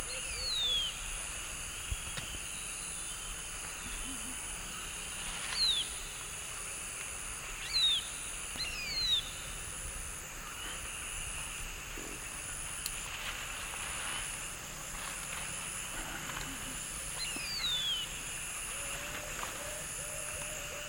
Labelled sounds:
Boyer's Cuckooshrike (Coracina boyeri)
- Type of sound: call
- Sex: female
- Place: Nimbokrang, Papua, Indonesia
- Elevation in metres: 70
- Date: 2019-08-22 17:00